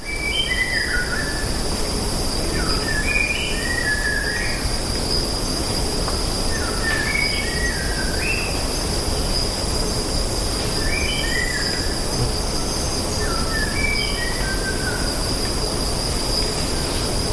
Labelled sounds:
White-crowned Shama (Copsychus stricklandii)
- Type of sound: song
- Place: Poring Hot Springs, Sabah, Borneo, Malaysia
- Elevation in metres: 460
- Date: 2012-12-01 17:12